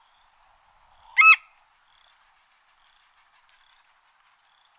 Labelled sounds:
Marbled Godwit (Limosa fedoa)
- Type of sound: call, wingbeat
- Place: Foam Lake No. 276 (near Leslie), Division No. 10, Saskatchewan, Canada
- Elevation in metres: 550
- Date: 2015-05-24 13:32
- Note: Recorded with Sennheiser ME64 /K6 and Olympus LS-14. Same individual as XC293790, XC293791, XC293792. Modifications: Removed frequency band 0-800 Hz